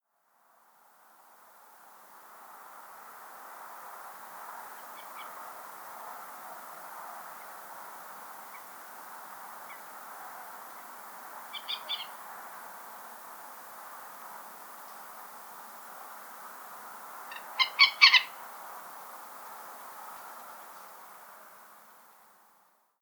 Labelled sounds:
Common Moorhen (Gallinula chloropus)
- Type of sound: aberrant, flight call, nocturnal flight call
- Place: Ida Gerhard, Netherlands
- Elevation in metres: 10
- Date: 2022-04-09 02:10